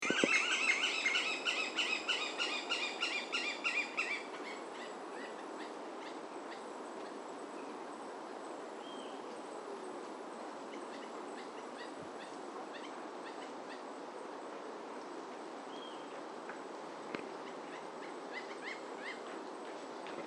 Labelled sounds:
Banded Woodpecker (Chrysophlegma miniaceum)
- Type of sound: call
- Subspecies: malaccense
- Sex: male
- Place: Central Catchment Nature Reserve, Singapore
- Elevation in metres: 60
- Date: 2017-02-02 18:37